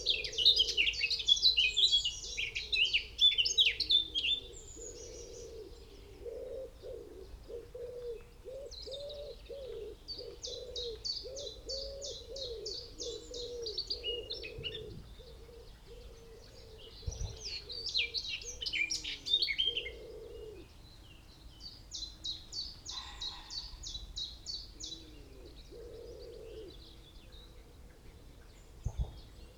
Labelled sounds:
Eurasian Blackcap (Sylvia atricapilla)
- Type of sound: song